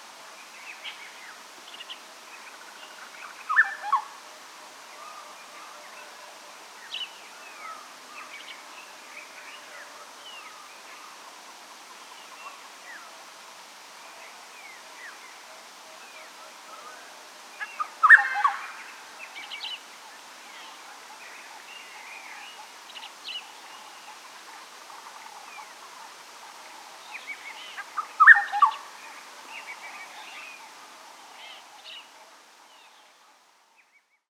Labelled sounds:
Black-headed Oriole (Oriolus larvatus)
- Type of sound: song